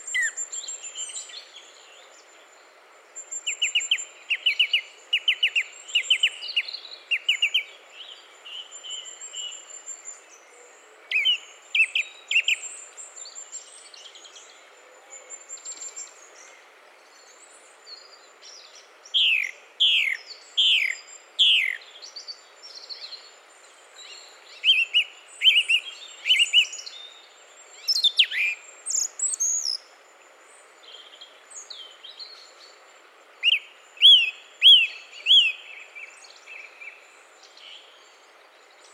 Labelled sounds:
Song Thrush (Turdus philomelos)
- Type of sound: song